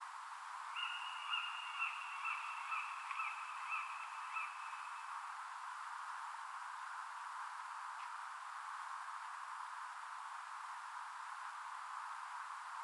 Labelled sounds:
Tawny Owl (Strix aluco)
- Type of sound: call
- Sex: female
- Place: Siebentischwald, Augsburg, Bavarian Swabia, Bavaria, Germany
- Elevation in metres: 500
- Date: 2014-11-03 23:30
- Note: in mixed forest at the edge of a large non-aggriculturaly-used-meadow --- sound was trapped